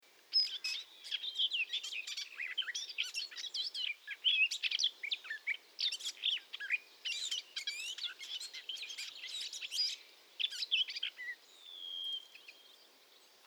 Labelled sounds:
Eurasian Blackcap (Sylvia atricapilla)
- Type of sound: song, subsong
- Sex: male
- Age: adult
- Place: Helgøya, Ringsaker, Hedmark, Norway
- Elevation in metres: 280
- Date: 2022-05-22 13:23